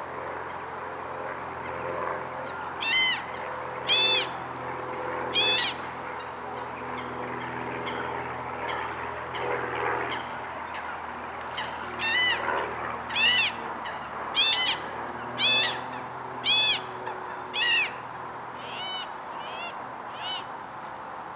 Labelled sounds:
Black-headed Gull (Chroicocephalus ridibundus)